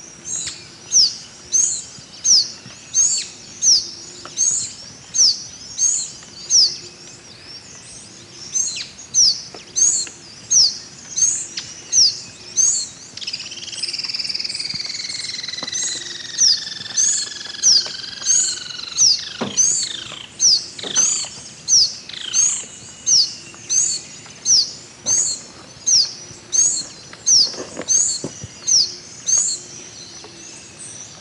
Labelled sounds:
Black-capped Hemispingus (Kleinothraupis atropileus)
- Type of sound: dawn song